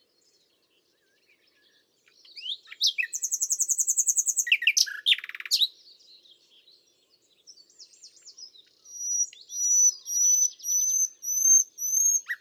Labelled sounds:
Common Nightingale (Luscinia megarhynchos)
- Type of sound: song